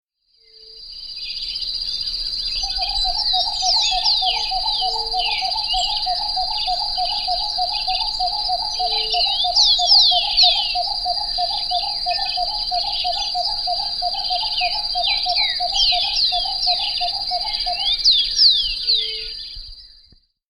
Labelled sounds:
Spot-winged Wood Quail (Odontophorus capueira)
- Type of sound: song
- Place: Anita Garibaldi - Santa Catarina, Brazil
- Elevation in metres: 885
- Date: 2011-12-09 06:57